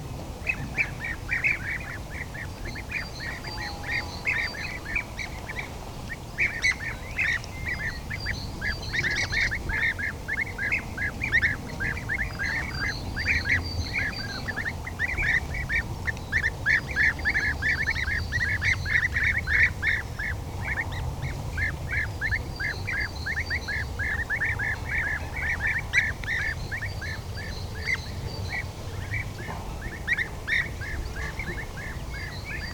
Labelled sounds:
European Bee-eater (Merops apiaster)
- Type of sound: flight call